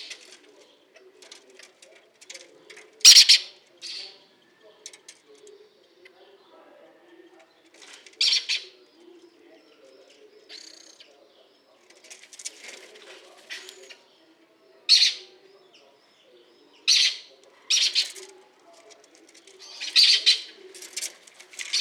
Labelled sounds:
Lesser Kestrel (Falco naumanni)